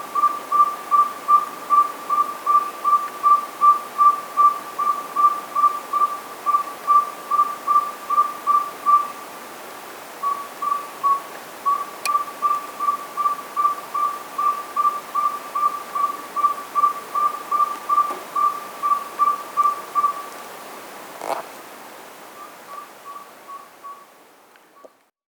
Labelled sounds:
Northern Saw-whet Owl (Aegolius acadicus)
- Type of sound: song